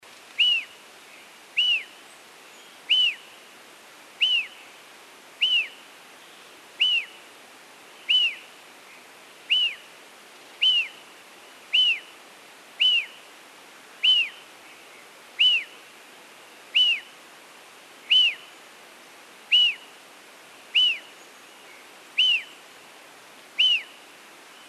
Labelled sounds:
Chilean Elaenia (Elaenia chilensis)
- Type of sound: alarm call
- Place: Río Lenca, Parque Nacional Alerce Andino, Llanquihue, Los Lagos, Chile
- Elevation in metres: 170
- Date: 2020-02-25 17:00
- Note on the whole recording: DCB 799-2